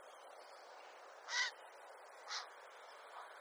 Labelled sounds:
Grey Heron (Ardea cinerea)
- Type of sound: call
- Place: Etang du Curnic, Guissény, France
- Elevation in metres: 0
- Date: 2023-07-16 23:00
- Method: in the hand